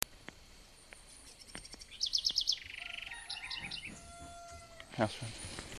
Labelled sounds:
House Wren (Troglodytes aedon)
- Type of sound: song
- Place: San Pedro Frio, Serrania de San Lucas, Colombia
- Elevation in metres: 1650
- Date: 2010-01-05 06:00